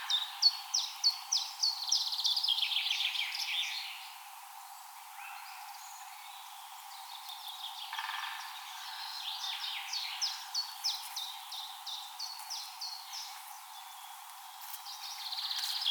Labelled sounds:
Common Chiffchaff (Phylloscopus collybita)
- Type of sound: song